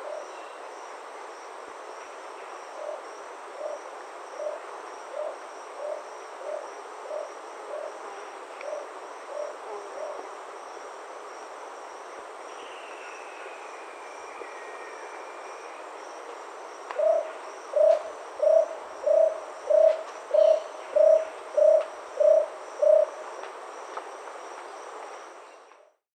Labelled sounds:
Scarlet-crowned Barbet (Capito aurovirens)
- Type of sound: song